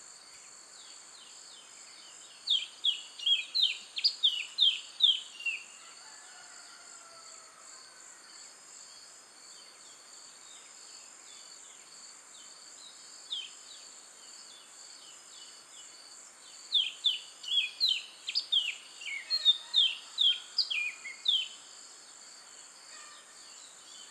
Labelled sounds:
Yellow-throated White-eye (Zosterops metcalfii)
- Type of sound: song
- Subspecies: exiguus
- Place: Kunua, lower Aiope R, Autonomous Region of Bougainville, Papua New Guinea
- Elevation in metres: 35
- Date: 2019-10-13 06:00